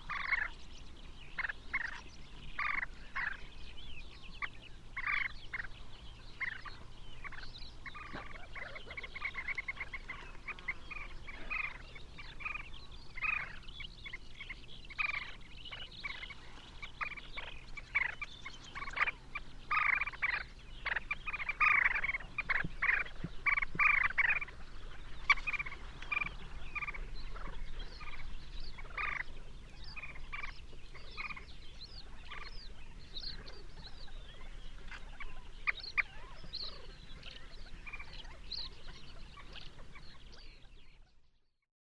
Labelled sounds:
Pallas's Sandgrouse (Syrrhaptes paradoxus)
- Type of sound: call